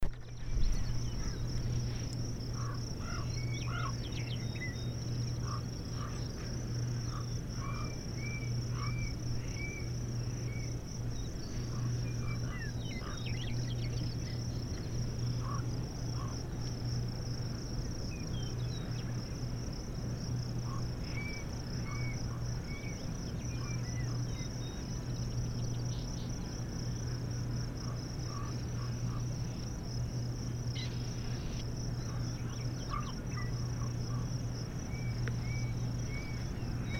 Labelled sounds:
Northern Raven (Corvus corax)
- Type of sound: call
- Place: Kevin Rim, Toole County, Montana, United States
- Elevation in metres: 1200
- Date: 2015-06-03 08:50
- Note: Recording amplified. Common Raven flying high (~400-500M) getting dive bombed and chased by Long-billed Curlew. Curlew giving alarm call